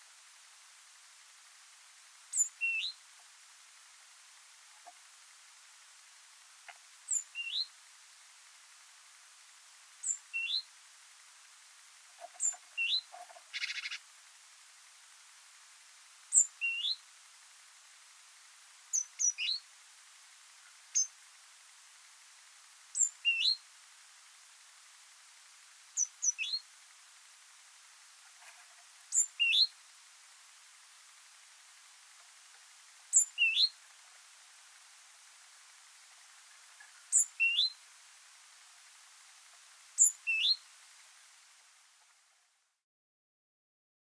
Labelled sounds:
Great Tit (Parus major)
- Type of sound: call